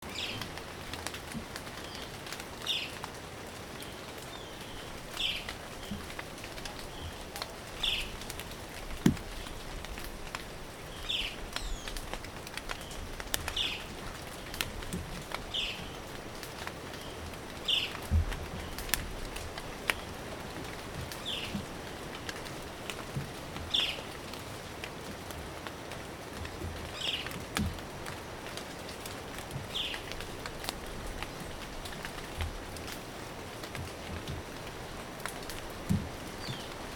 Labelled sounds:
Boat-billed Flycatcher (Megarynchus pitangua)
- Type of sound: call
- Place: La Fortuna, San Carlos, Provincia de Alajuela, Costa Rica
- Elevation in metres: 700
- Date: 2017-01-13 13:30